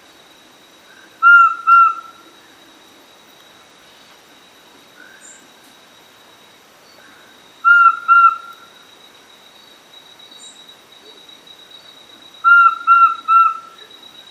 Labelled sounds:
East Brazilian Pygmy Owl (Glaucidium minutissimum)
- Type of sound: song